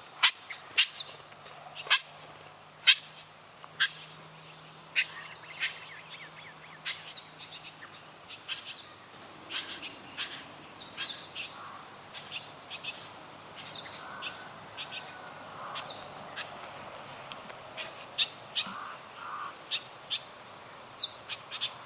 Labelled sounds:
Familiar Chat (Oenanthe familiaris)
- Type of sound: call